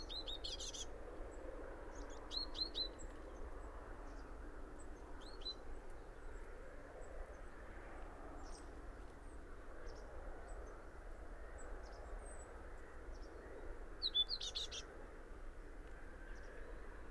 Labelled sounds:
Great Tit (Parus major)
- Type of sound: call
- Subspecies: newtoni
- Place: Ryedale District, (near Helperthorpe), North Yorkshire, England, United Kingdom
- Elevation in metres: 80
- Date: 2019-09-23 08:36
- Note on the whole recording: Great tit call ... parabolic ... not filtered ... background noise